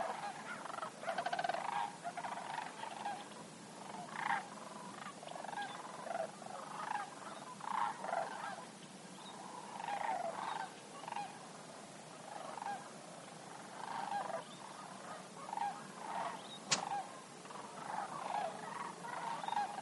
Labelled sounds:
Sandhill Crane (Antigone canadensis)
- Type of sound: call